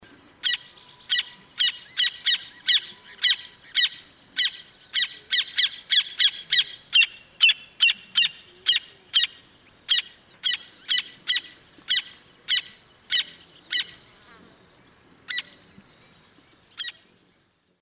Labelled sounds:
Campo Flicker (Colaptes campestris)
- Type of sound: call
- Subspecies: campestris
- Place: Intervales State Park. Residential area, Brazil
- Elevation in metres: 830
- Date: 2004-04-04 16:51
- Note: Open area with houses. Two birds on a telephone wire